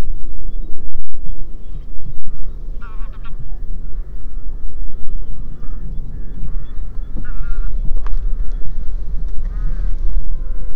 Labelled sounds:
Pink-footed Goose (Anser brachyrhynchus)
- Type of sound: call, flight call
- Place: Tacumshin Lake (East End), County Wexford, Ireland
- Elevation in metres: 0
- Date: 2023-03-04 17:00